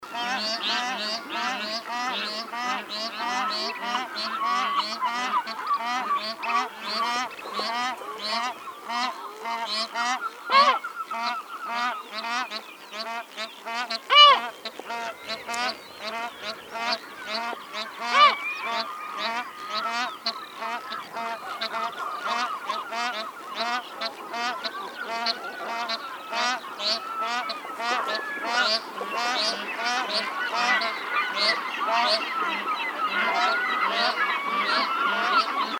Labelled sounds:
Bar-headed Goose (Anser indicus)
- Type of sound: flight call
- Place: Boon Tsagaan Lake, Baatsagaan, Bayankhongor, Mongolia
- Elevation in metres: 1300
- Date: 2019-05-31 05:50